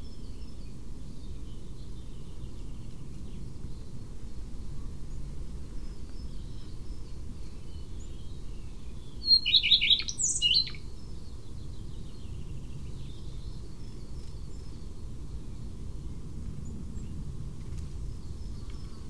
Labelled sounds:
Common Redstart (Phoenicurus phoenicurus)